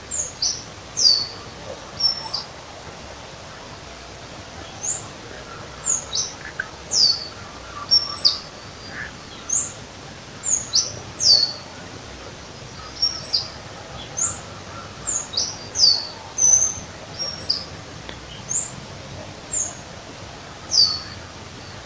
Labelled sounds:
Grey-browed Brushfinch (Arremon assimilis)
- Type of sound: song